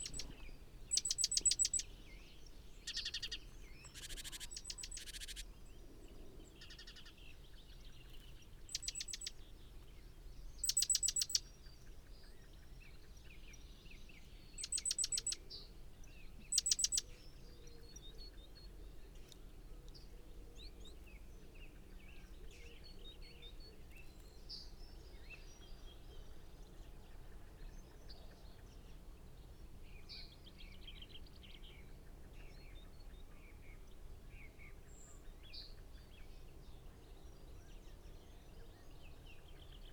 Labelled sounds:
Great Tit (Parus major)
- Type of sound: call
- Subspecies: newtoni
- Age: adult
- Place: Ryedale District (near West Lutton), North Yorkshire, England, United Kingdom
- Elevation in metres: 100
- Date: 2021-03-05 07:44
- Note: Great tit call ... dpa 4060s in parabolic to MixPre3 ... not edited ... background noise ... snow shower